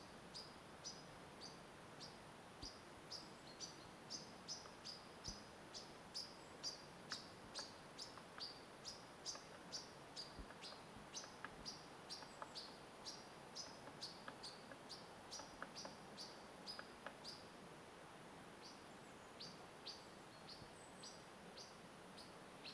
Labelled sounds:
European Pied Flycatcher (Ficedula hypoleuca)
- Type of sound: call
- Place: Gmina Oborniki Śląskie (near Oborniki Śląskie), Powiat trzebnicki, Województwo dolnośląskie, Poland
- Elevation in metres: 170
- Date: 2019-08-24 09:00